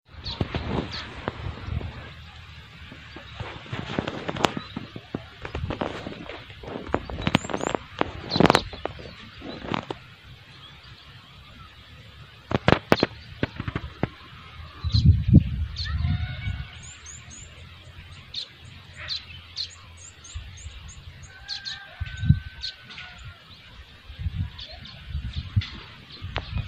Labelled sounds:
Common Waxbill (Estrilda astrild)
- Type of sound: call
- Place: Mandegee farm, oloitoktok, Kenya
- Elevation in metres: 1500
- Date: 2020-11-10 10:37